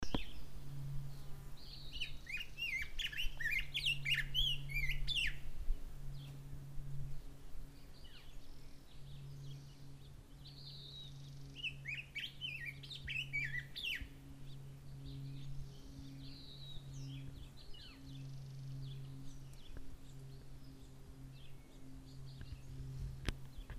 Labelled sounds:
Black-headed Grosbeak (Pheucticus melanocephalus)
- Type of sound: song
- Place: Hunter Canyon, Cochise County, Arizona, United States
- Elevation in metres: 1900
- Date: 2016-07-14 08:00